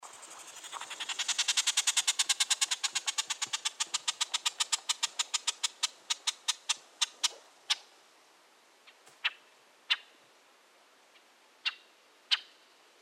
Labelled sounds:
Cactus Wren (Campylorhynchus brunneicapillus)
- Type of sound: call
- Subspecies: affinis
- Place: near San Jose del Rancho, Baja Sur, Mexico
- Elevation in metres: 800
- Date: 2019-02-21 14:14
- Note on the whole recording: slightly off mic in first seconds (but complete)